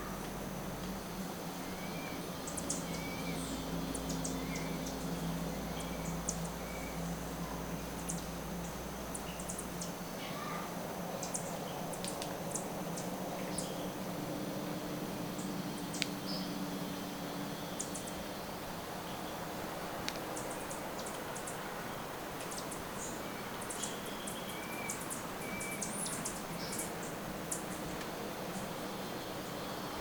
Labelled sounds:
Rufous-throated Tanager (Ixothraupis rufigula)
- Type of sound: call